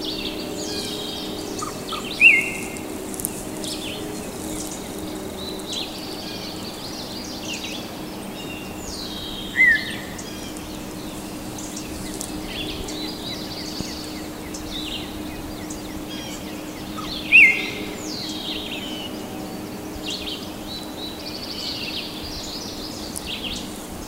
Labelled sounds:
Yellow-breasted Chat (Icteria virens)
- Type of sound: song